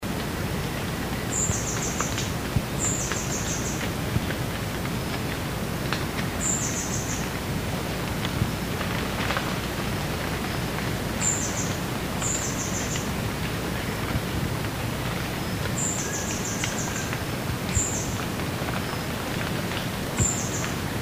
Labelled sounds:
White-chinned Sapphire (Chlorestes cyanus)
- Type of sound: song
- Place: Right bank of Rio Teles Pires, Jacareacanga, Para, Brazil
- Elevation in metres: 190
- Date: 2009-06-04 06:20
- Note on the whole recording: series of vocalization 'types'recorded in the same localities